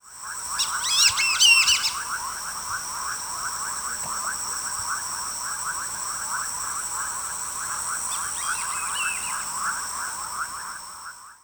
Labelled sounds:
Black-bellied Whistling Duck (Dendrocygna autumnalis)
- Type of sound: flight call
- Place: Caño Orosi, Finca Candalayes, Vereda Candalayes, Trinidad, Casanare, Colombia
- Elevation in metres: 180
- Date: 2012-07-13 08:15
- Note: sabana.Reference:OHMJPLFA139